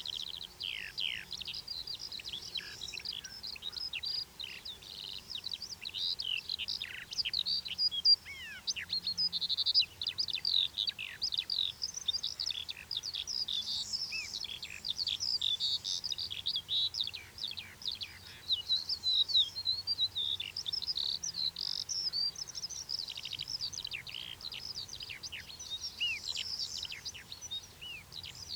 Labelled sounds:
Eurasian Skylark (Alauda arvensis)
- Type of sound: song